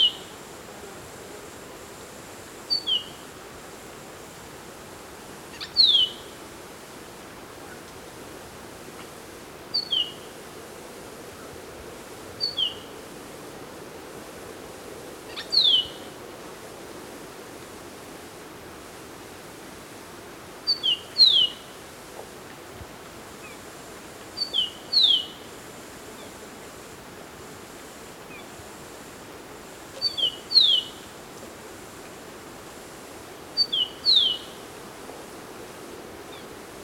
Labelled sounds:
Chestnut-breasted Chlorophonia (Chlorophonia pyrrhophrys)
- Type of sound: song